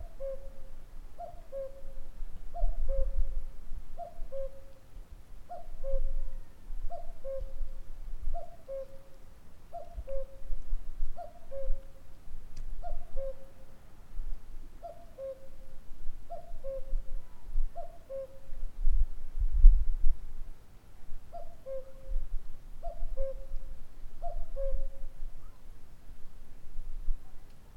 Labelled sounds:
Common Cuckoo (Cuculus canorus)
- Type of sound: song